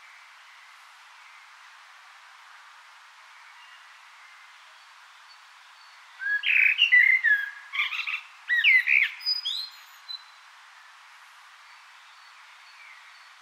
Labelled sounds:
Common Blackbird (Turdus merula)
- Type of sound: song